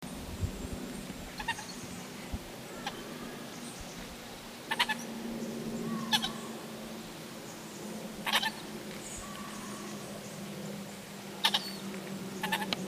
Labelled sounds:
Common Moorhen (Gallinula chloropus)
- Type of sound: call
- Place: Wallington Hall, Northumberland, United Kingdom
- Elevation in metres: 150
- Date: 2010-10-24 12:00